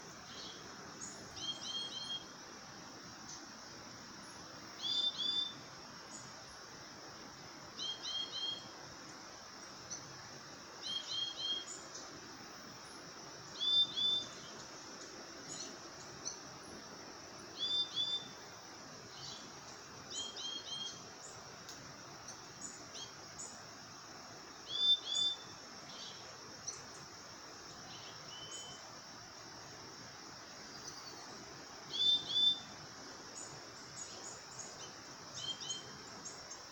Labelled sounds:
Yellow-crowned Euphonia (Euphonia luteicapilla)
- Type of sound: song
- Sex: male
- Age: adult
- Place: El Valle de Antón, Coclé Province, Panama
- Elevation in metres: 600
- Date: 2022-01-13 17:36